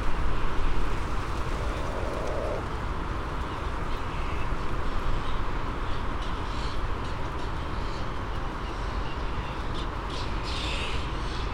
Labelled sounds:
Bonin Petrel (Pterodroma hypoleuca)